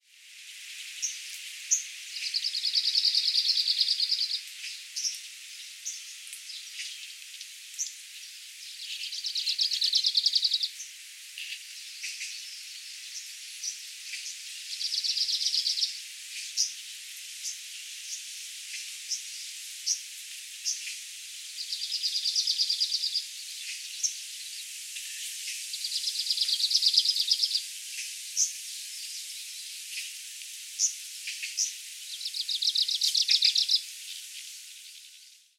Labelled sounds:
Arctic Warbler (Phylloscopus borealis)
- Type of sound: call, song
- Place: Nanpu, Tangshan, Hebei, China
- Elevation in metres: 0
- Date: 2013-05-29 07:00
- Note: Song phrases and calls from several migrant birds in small urban park